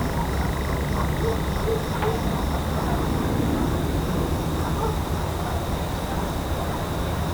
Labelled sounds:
European Nightjar (Caprimulgus europaeus)
- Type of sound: call, song
- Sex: male
- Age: adult
- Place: Torre D'Aires, Luz de Tavira, Tavira, Faro District, Portugal
- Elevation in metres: 0
- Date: 2023-07-12 21:45